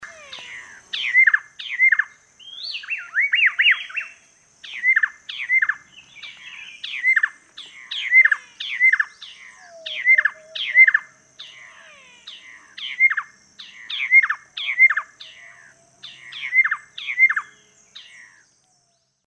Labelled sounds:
Moustached Wren (Pheugopedius genibarbis)
- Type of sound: call, song
- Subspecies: genibarbis
- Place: Chapada Diamantina. APA de Marimbus-Iraquara, Brazil
- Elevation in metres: 340
- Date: 2004-03-28 17:11
- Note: Secondary growth beside a small marsh. Pair. This is Call A in our DVD-ROM 'Birds of Brazil'